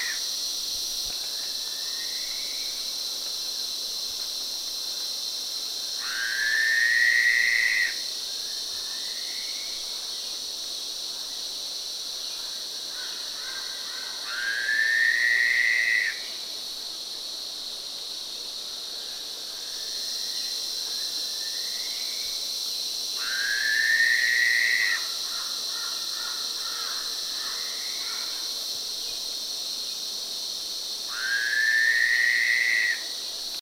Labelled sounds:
Black-faced Pitta (Pitta anerythra)
- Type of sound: song